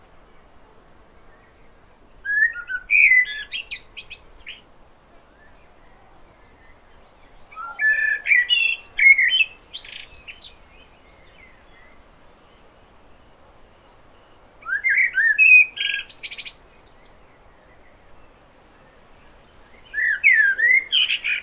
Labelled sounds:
Common Blackbird (Turdus merula)
- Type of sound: song
- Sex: male
- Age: adult
- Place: Arrondissement de Poitiers (near Poitiers), Vienne, Nouvelle-Aquitaine, France
- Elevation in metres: 100
- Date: 2023-06-04 14:00